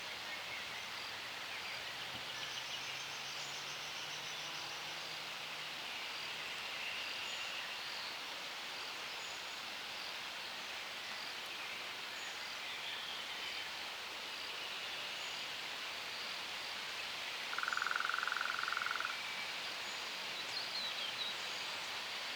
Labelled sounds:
Lesser Spotted Woodpecker (Dryobates minor)
- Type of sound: drumming